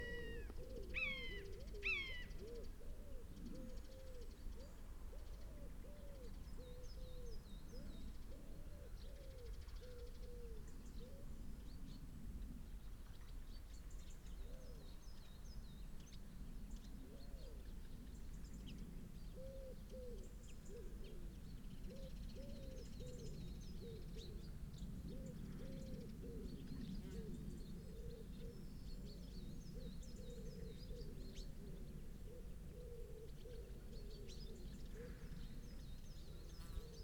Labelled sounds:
Common Buzzard (Buteo buteo)
- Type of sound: call
- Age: juvenile
- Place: Ryedale District (near West Lutton), North Yorkshire, England, United Kingdom
- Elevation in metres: 100
- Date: 2018-07-24 06:45
- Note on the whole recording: Buzzard call ... not filtered ... parabolic ... background noise